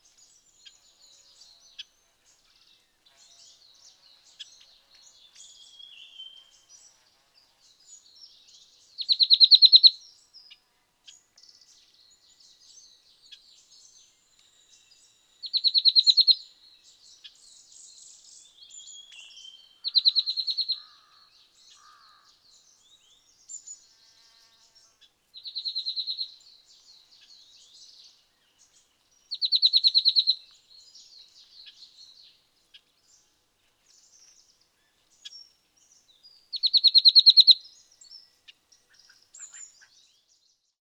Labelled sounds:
White-tailed Nuthatch (Sitta himalayensis)
- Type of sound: call